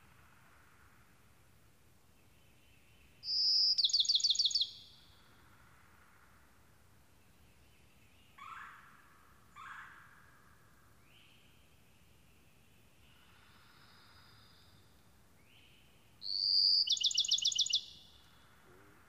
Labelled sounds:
Bachman's Sparrow (Peucaea aestivalis)
- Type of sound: song
- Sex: male
- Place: Wright Lake, Franklin Co., FL, United States
- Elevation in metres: 10
- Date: 2018-04-17 07:35
- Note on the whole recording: Singing male in longleaf pine tree about 40 feet above ground. This is the same bird as XC411727, XC411439, XC411467